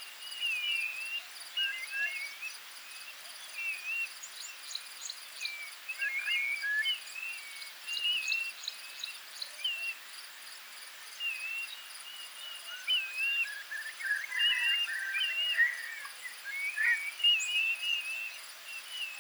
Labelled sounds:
Grey Plover (Pluvialis squatarola)
- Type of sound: call